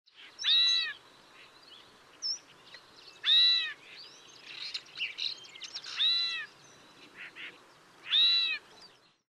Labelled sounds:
Cape Longclaw (Macronyx capensis)
- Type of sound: call
- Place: Sani Pass road, Kwazulu-Natal, South Africa
- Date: 2014-10-28 07:00